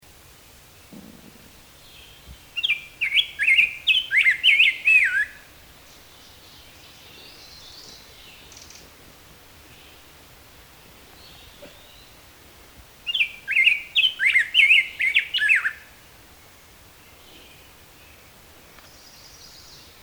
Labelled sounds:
Rose-breasted Grosbeak (Pheucticus ludovicianus)
- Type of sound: song
- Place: Watts Flats WMA, Town of Harmony (near Ashville), Chautauqua County, New York, United States
- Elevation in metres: 440
- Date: 2016-06-22 07:37
- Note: 3db boost used, no filtering or interval shortening